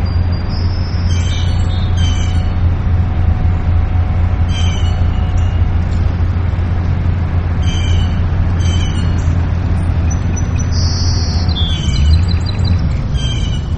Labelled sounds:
Song Sparrow (Melospiza melodia)
- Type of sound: song